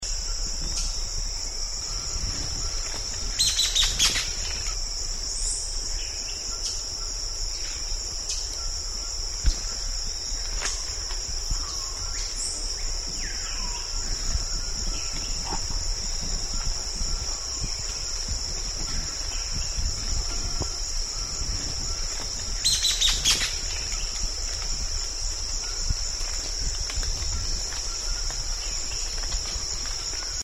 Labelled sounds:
Flame-crested Manakin (Heterocercus linteatus)
- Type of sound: call
- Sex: male
- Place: Itaituba, Para, Brazil
- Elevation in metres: 150
- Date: 2012-07-28 16:00